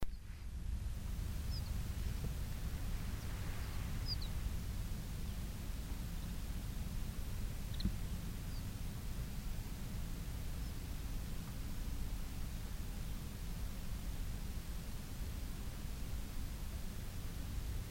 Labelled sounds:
Horned Lark (Eremophila alpestris)
- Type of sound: call
- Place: Ethridge, Toole County, Montana, United States
- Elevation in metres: 1100
- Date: 2016-01-03 14:39